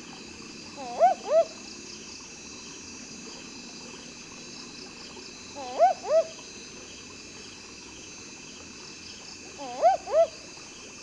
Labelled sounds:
Barking Owl (Ninox connivens)
- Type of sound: song